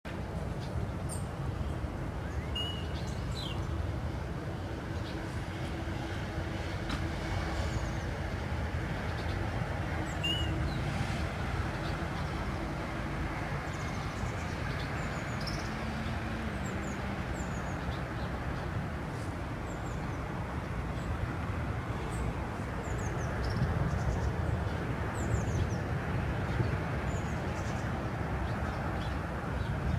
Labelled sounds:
Spotless Starling (Sturnus unicolor)
- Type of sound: call
- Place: Parque Juan Carlos I, Madrid, Comunidad de Madrid, Spain
- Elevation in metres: 650
- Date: 2017-11-13 07:30
- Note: two-note whistle at :03 and :10 seconds into the recording other mystery bird calling softly throughout spotless starling identified via the forum